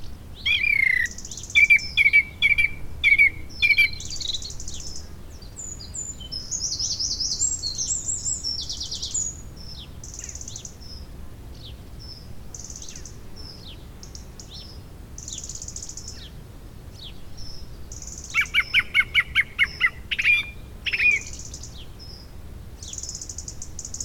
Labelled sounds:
Song Thrush (Turdus philomelos)
- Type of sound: song